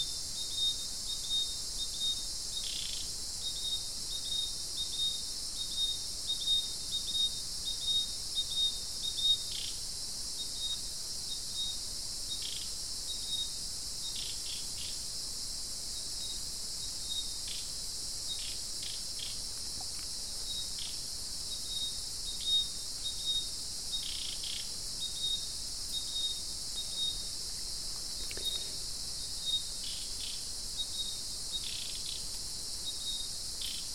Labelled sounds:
Forest Robin (Stiphrornis erythrothorax)
- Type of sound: call
- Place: Lompole, Bandundu, Mai-Ndombe, Congo (Democratic Republic)
- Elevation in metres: 360
- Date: 2023-02-01